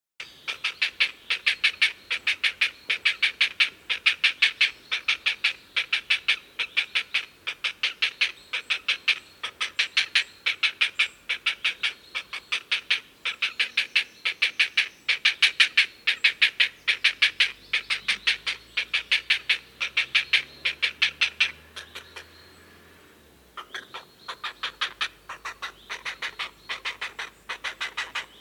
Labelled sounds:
Grey Heron (Ardea cinerea)
- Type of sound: begging call
- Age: nestling
- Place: Isle of Mull, Scotland, United Kingdom
- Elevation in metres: 20
- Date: 2002-06-03 08:30
- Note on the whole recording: young in nest